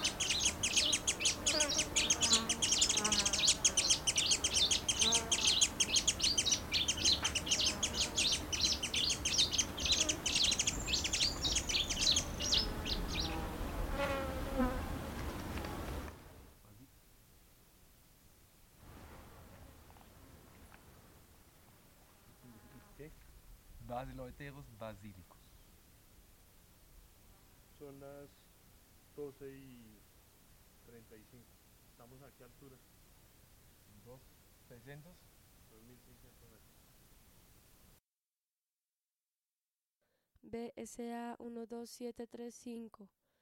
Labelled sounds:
Santa Marta Warbler (Myiothlypis basilica)
- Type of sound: dueto